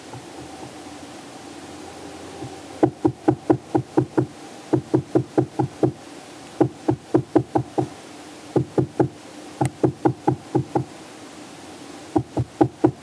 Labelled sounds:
Black Woodpecker (Dryocopus martius)
- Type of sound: drumming
- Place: Augsburg, Bavarian Swabia, Bavaria, Germany
- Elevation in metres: 500
- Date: 2015-11-23 15:00
- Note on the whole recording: part 5 of 7 - 1hour "working with territoral calls[part 4+6] - alarm calls - and flight call[part 7]"----here: 'working'> part1- XC292491 - part2- XC292492 - part3- XC292493 - part4- XC292495 - part5- XC292494 - part6- XC292496 - part7- XC292498 in mixed forest -- sound was trapped